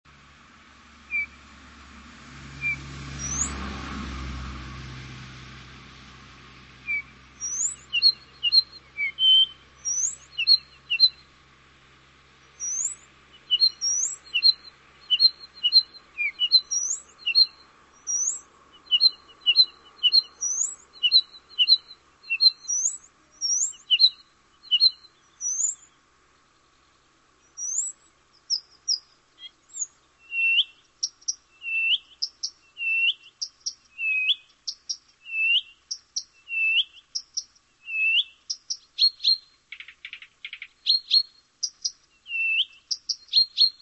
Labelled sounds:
Blyth's Reed Warbler (Acrocephalus dumetorum)
- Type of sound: song
- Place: Mariestad, Västergötland, Sweden
- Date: 1990-06-13